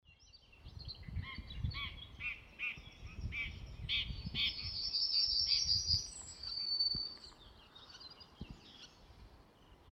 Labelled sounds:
Red-backed Shrike (Lanius collurio)
- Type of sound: call
- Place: Gmina Kobylnica (near Kończewo), słupski, pomorskie, Poland
- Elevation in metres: 20
- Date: 2016-05-22 07:30
- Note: Habitat: meadows and cultivated fields